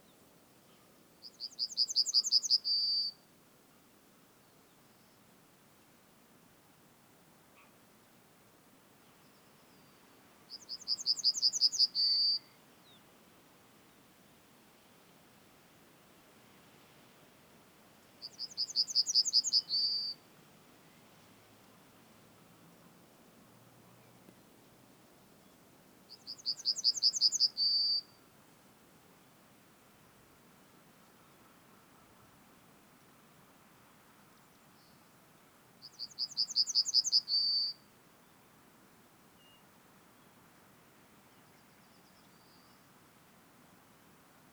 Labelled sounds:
Yellowhammer (Emberiza citrinella)
- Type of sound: song